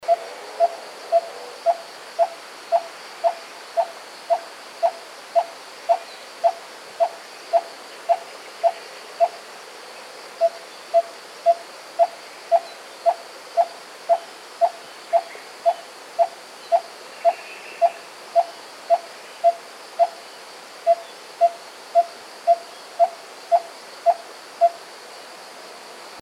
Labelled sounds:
Coppersmith Barbet (Psilopogon haemacephalus)
- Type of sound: song
- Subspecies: mindanensis
- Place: Maragusan (San Mariano) (near Maragusan), Compostela Valley, Davao Region, Philippines
- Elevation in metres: 900
- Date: 2020-02-15 08:29